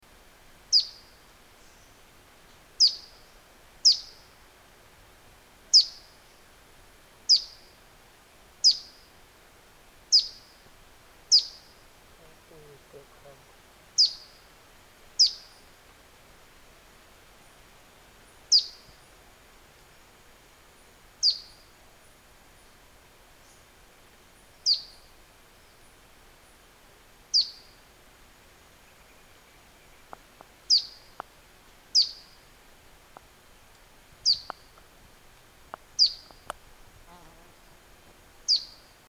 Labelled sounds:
Brown Prinia (Prinia polychroa)
- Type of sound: call
- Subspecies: cooki
- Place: Andong Bor Community Forest, Oddar Meanchey Province, Cambodia
- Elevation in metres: 60
- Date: 2010-11-06 11:00